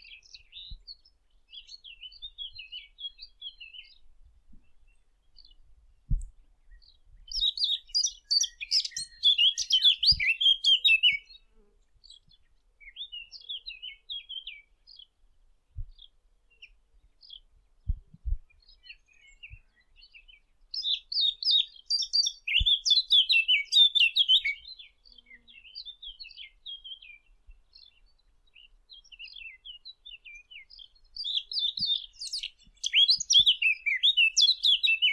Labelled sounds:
Eurasian Blackcap (Sylvia atricapilla)
- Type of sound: song